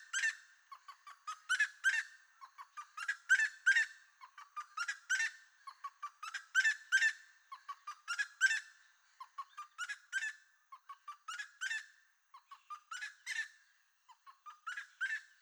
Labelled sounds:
Russet-naped Wood Rail (Aramides albiventris)